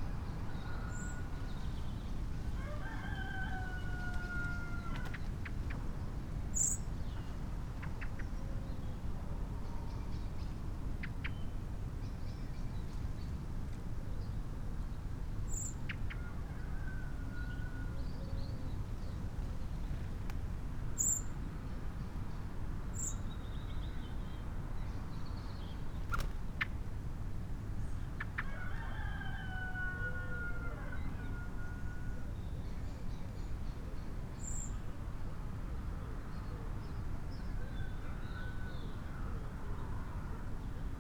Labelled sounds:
Common Blackbird (Turdus merula)
- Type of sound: call